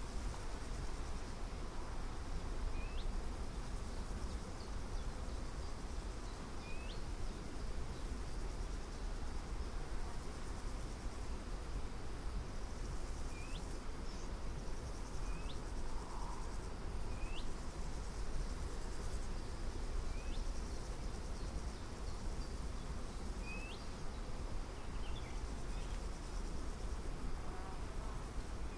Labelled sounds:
Willow Warbler (Phylloscopus trochilus)
- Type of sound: call